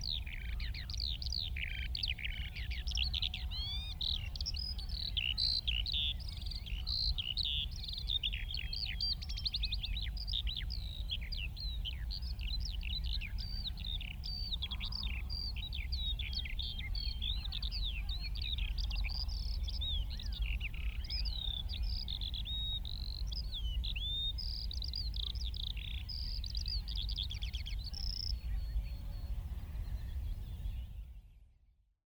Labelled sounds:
Eurasian Skylark (Alauda arvensis)